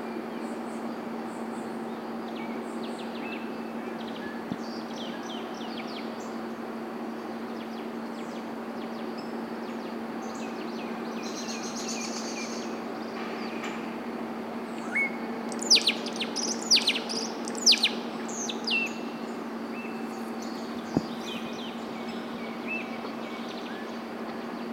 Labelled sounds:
Scrub Blackbird (Dives warczewiczi)
- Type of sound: song